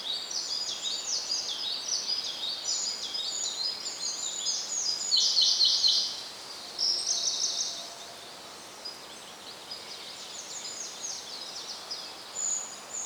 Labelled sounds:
Common Chiffchaff (Phylloscopus collybita)
- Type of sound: song